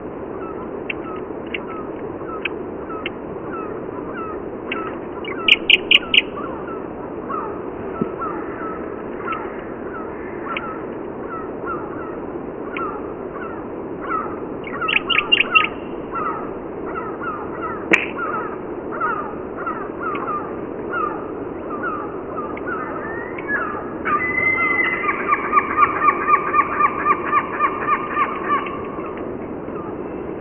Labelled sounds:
Vega Gull (Larus vegae)
- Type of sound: call
- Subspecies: mongolicus
- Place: Baikal Ringing Station, Tankhoy, Irkutsk, Russian Federation
- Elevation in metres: 440
- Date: 2018-05-28